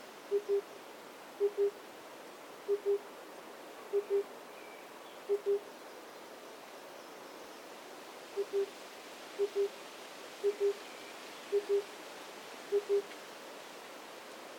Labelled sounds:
Oriental Cuckoo (Cuculus optatus)
- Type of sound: song
- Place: Seongsamjae (near Gurve), Jeollanam-do, South Korea
- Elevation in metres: 1100
- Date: 2020-06-19 14:39